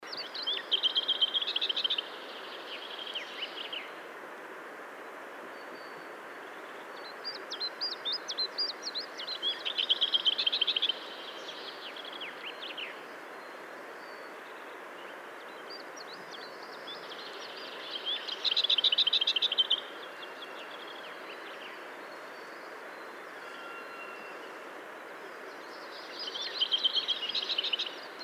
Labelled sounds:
Lesser Whitethroat (Curruca curruca)
- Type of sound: song
- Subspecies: blythi
- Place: Bjelaja Uba, Kazakhstan
- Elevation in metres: 738
- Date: 2011-05-18 08:25